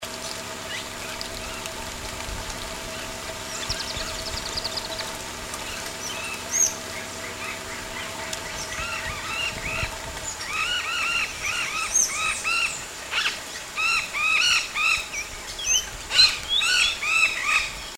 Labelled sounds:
Blue-crowned Parakeet (Thectocercus acuticaudatus)
- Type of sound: song
- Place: Puerto Lopez, Meta, Colombia
- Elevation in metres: 170
- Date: 2013-03-02 06:30